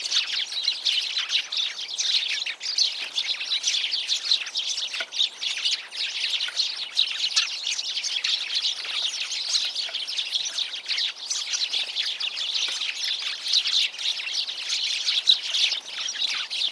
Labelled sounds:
Eurasian Tree Sparrow (Passer montanus)
- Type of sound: call